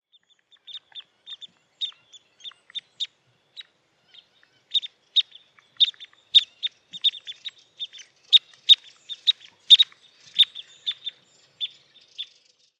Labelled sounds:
Parrot Crossbill (Loxia pytyopsittacus)
- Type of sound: flight call
- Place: Bullmark, Umeå Municipality, Västerbotten County, Sweden
- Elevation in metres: 70
- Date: 2023-09-30 08:00
- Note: SNR 58dB (ISO/ITU). Call type N21